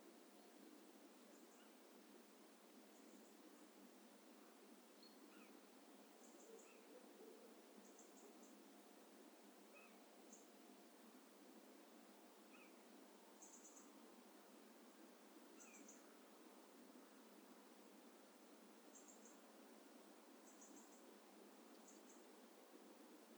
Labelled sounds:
Eurasian Jay (Garrulus glandarius)
- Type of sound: call
- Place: Bobingen / Schwettinger -in Bayern, Germany
- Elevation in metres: 516
- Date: 2020-11-22